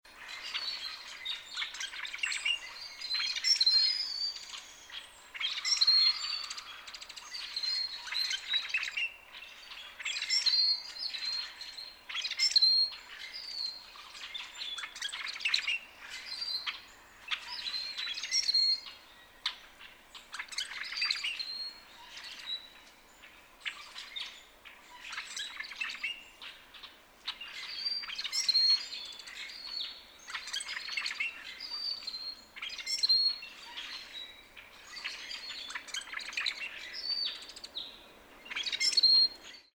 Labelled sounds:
Rusty Blackbird (Euphagus carolinus)
- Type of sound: song
- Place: Pedricktown, NJ, United States
- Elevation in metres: 0
- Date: 2014-04-06 09:27
- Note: note soft twitters